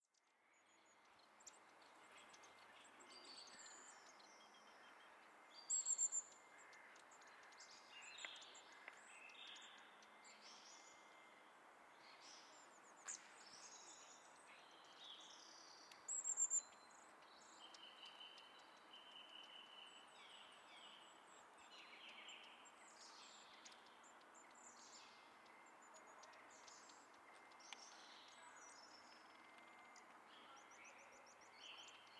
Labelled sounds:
Long-tailed Tit (Aegithalos caudatus)
- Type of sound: call
- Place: Inchigaggin, Cork City, County Cork, Ireland
- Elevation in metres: 10
- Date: 2020-02-05 14:21